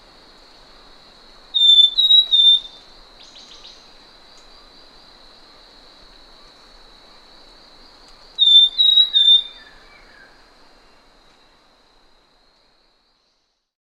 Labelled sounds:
Spot-necked Babbler (Stachyris strialata)
- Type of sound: song